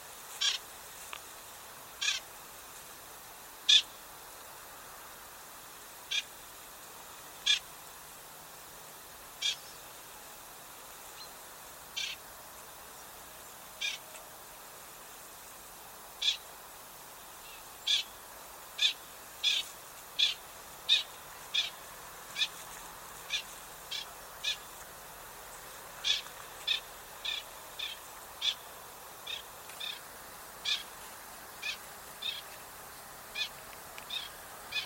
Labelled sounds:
Eurasian Reed Warbler (Acrocephalus scirpaceus)
- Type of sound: call
- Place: Estuário do Âncora, Caminha, Viana do Castelo, Portugal
- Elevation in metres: 0
- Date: 2022-08-15 18:57